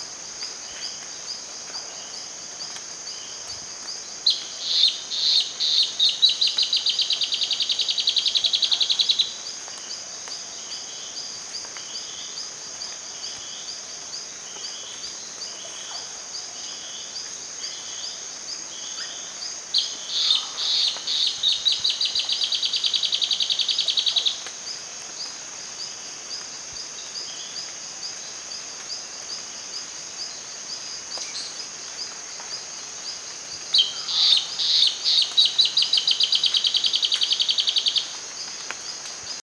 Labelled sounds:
Striated Antbird (Drymophila devillei)
- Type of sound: song